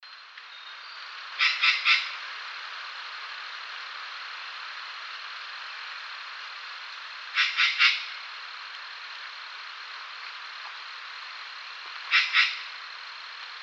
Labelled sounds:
Ratchet-tailed Treepie (Temnurus temnurus)
- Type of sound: call
- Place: Kaeng Krachan National Park, Panoenthung Campsite, Km 30-32, Phetchaburi, Thailand
- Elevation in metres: 950
- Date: 2015-02-02 09:30